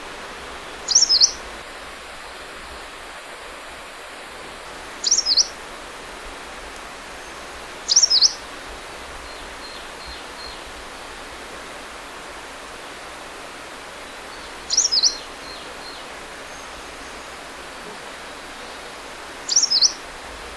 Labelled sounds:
Kloss's Leaf Warbler (Phylloscopus ogilviegranti)
- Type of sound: call
- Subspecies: disturbans
- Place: Longcanggou, Yingjing, Sichuan, China
- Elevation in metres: 1800
- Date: 2015-06-09 16:30